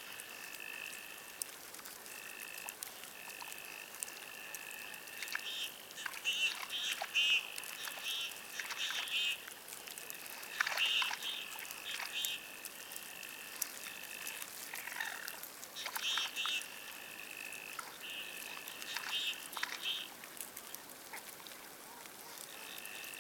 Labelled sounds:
Common Goldeneye (Bucephala clangula)
- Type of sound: song